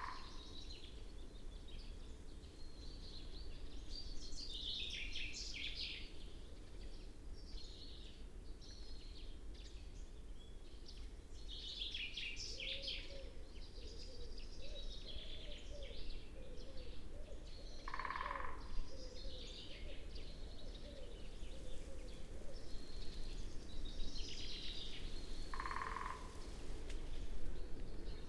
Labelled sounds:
Great Spotted Woodpecker (Dendrocopos major)
- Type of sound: drumming